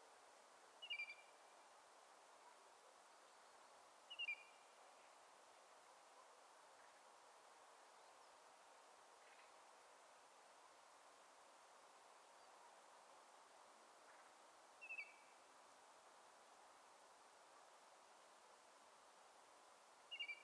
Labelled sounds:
Little Grebe (Tachybaptus ruficollis)
- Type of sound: call